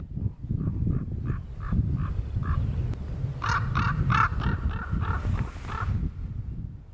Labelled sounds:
Northern Raven (Corvus corax)
- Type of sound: flight call
- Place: Berlin, Berlin, Germany
- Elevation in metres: 70
- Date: 2010-04-20 00:00